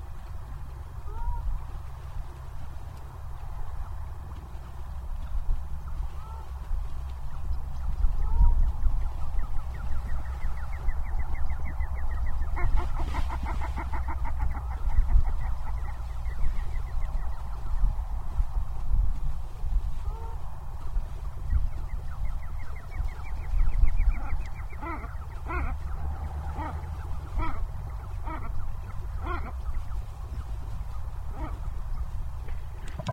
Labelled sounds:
Common Shelduck (Tadorna tadorna)
- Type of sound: call